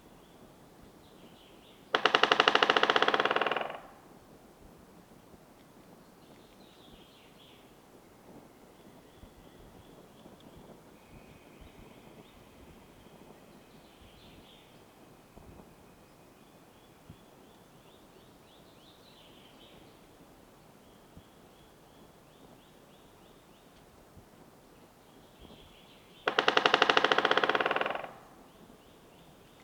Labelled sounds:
White-backed Woodpecker (Dendrocopos leucotos)
- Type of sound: drumming